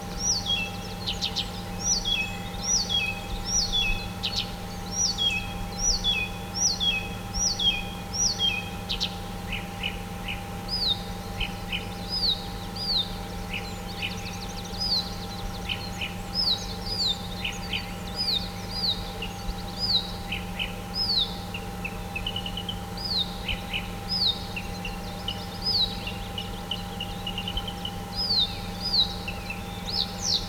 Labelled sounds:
Blyth's Reed Warbler (Acrocephalus dumetorum)
- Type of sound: song